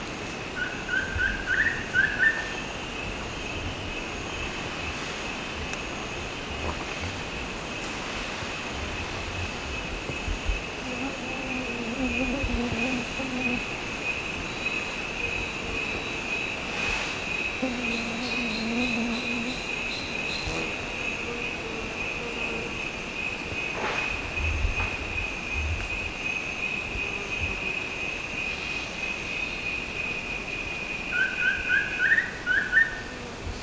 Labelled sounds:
Wing-barred Piprites (Piprites chloris)
- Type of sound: song
- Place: Noel Kempff Mercado National Park, El Ecanto, Bolivia
- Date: 2002-10-31 11:30